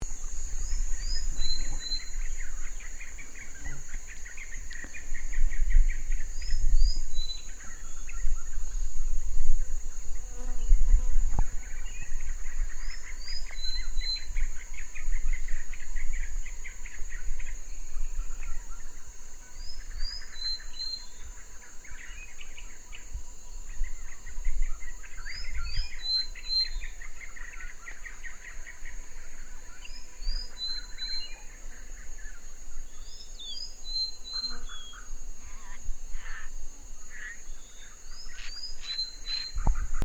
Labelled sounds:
Black-necked Wattle-eye (Platysteira chalybea)
- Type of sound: song
- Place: Moka-Biao Trail, Bioko Sur, Equatorial Guinea
- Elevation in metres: 1600
- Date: 2014-12-23 09:00
- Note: Thin, persistent "SWEESWEE-sweeswee". Bird was originally seen flying across the trail after singing briefly, and then hid within the foliage while continuing to sing. The end of the recording is overtaken by some loud Psittacus erithacus flying by. This is the typical song of the species in this area. The habitat was secondary Afro-montane forest along the main trail to Lago Biao upslope from Moka